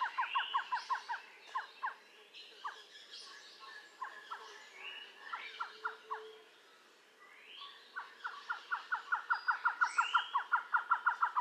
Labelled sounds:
Citreoline Trogon (Trogon citreolus)
- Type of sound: song